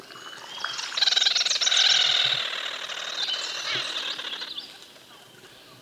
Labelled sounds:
Least Grebe (Tachybaptus dominicus)
- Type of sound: call
- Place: San Juan Bautista Guelache, Oaxaca, Mexico
- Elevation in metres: 2200
- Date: 2022-06-05 07:47